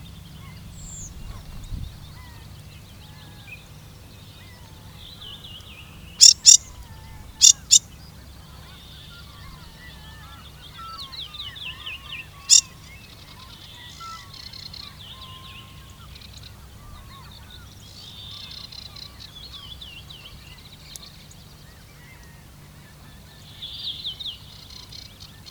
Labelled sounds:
Sedge Warbler (Acrocephalus schoenobaenus)